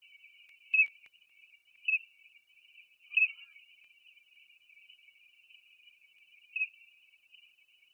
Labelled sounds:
Yellow-billed Teal (Anas flavirostris)
- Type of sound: flight call
- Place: Reserva Biológica do Mato Grande - Arroio Grande, Rio Grande do Sul, Brazil
- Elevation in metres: 0
- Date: 2008-08-23 09:06